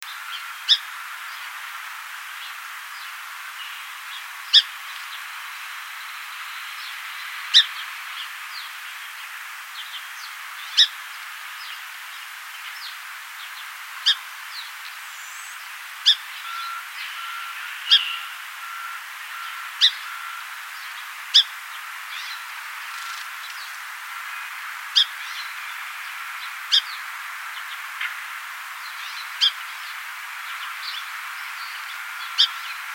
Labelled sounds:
Song Sparrow (Melospiza melodia)
- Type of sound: call
- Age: adult
- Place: Willamette Bluff, North Portland, Multnomah County, Oregon, United States
- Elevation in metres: 50
- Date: 2019-01-21 10:55